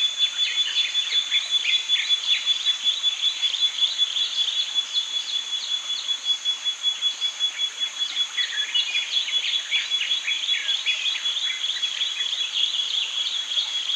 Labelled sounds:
Olive-green Camaroptera (Camaroptera chloronota)
- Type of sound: song